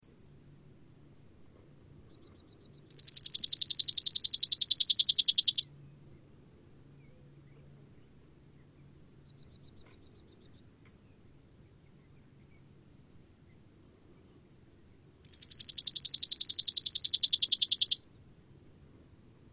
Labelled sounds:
Brewer's Sparrow (Spizella breweri)
- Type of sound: song, "simple song" of brewer's sparrow
- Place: Deseret Land and Livestock Ranch, Rich County, Utah, United States
- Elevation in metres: 2100
- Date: 2013-06-01 09:10
- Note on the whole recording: Bird singing from top of a sagebrush. Warm and calm day. Recording equipment: Telinga Pro 7 Dat mic, sound devices 702. Thanks to the Fenimores for taking me there!